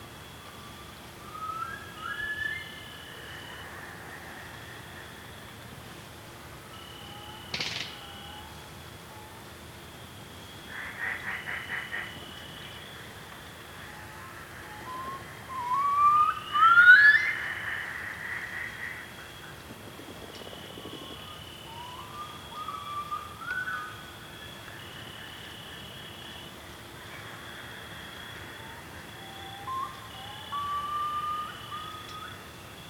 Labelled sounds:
Sickle-winged Guan (Chamaepetes goudotii)
- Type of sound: call